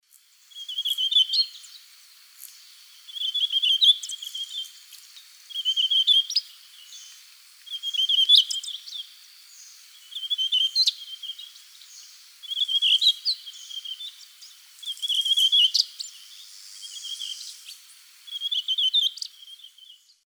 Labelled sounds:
Glossy-black Thrush (Turdus serranus)
- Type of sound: song
- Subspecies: fuscobrunneus
- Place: Napo: 'Cabañas San Isidro', 1-2 km SW Cosanga, Ecuador
- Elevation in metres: 2050